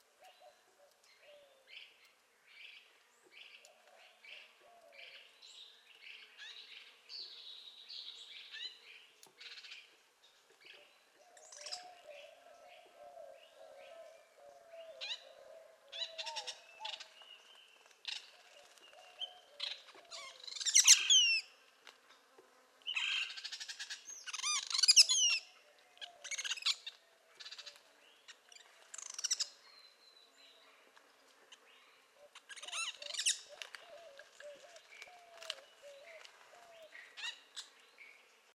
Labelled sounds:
Rose-throated Becard (Pachyramphus aglaiae)
- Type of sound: call